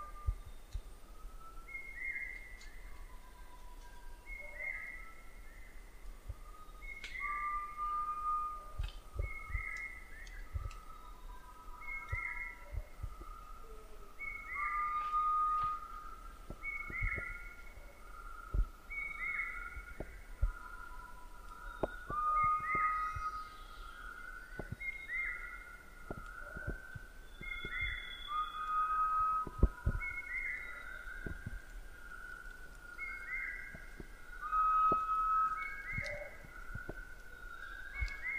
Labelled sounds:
Rufous-throated Partridge (Arborophila rufogularis)
- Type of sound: song